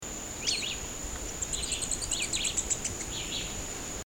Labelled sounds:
Restinga Tyrannulet (Phylloscartes kronei)
- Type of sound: call, song
- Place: RPPN Volta Velha - Sede, Brazil
- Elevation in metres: 10
- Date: 2021-01-11 07:30